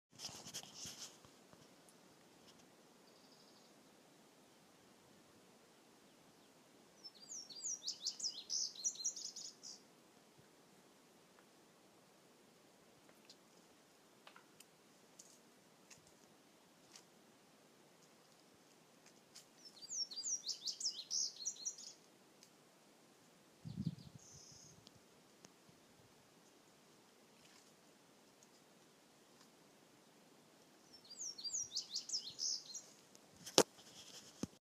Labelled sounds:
Lazuli Bunting (Passerina amoena)
- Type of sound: song
- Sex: male
- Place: Florida Canyon, United States
- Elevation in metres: 1300
- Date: 2015-06-03 17:00
- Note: Singing from a small bush about 50 ft from me in a fairly sparse riparian corridor with some water but not a constant flow